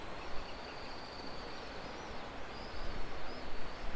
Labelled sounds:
Alpine Swift (Tachymarptis melba)
- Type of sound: call
- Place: Baix Empordà (near Begur), Girona, Catalunya, Spain
- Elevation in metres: 90
- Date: 2020-07-05 11:30